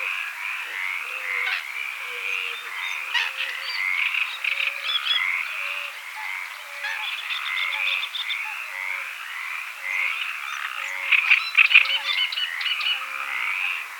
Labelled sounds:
Great Reed Warbler (Acrocephalus arundinaceus)
- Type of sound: song